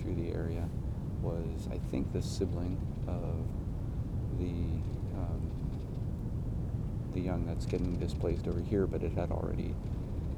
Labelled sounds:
Belted Kingfisher (Megaceryle alcyon)